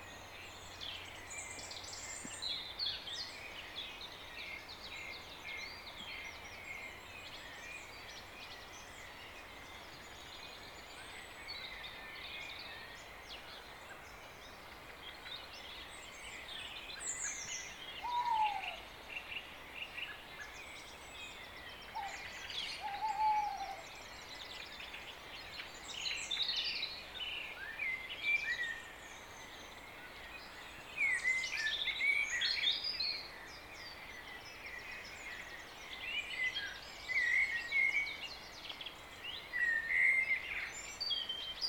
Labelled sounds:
Tawny Owl (Strix aluco)
- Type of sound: song